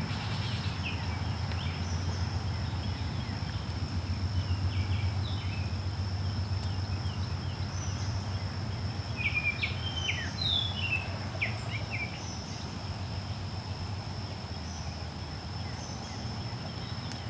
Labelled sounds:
Baltimore Oriole (Icterus galbula)